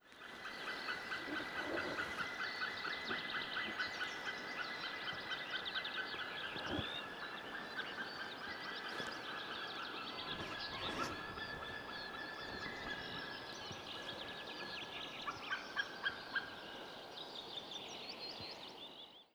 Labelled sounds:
White-tailed Eagle (Haliaeetus albicilla)
- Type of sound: call, duet
- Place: Esiküla, Hiiumaa vald, Hiiu County, Estonia
- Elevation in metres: 10
- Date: 2022-06-03 06:00